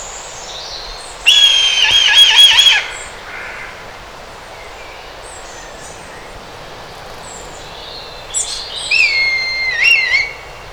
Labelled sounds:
Red Kite (Milvus milvus)
- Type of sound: call
- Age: juvenile
- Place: East Hertfordshire District, Hertfordshire, England, United Kingdom
- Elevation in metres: 90
- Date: 2023-06-07 11:20
- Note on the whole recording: calls by fledglings in tree top, making short flights, adults in flight answering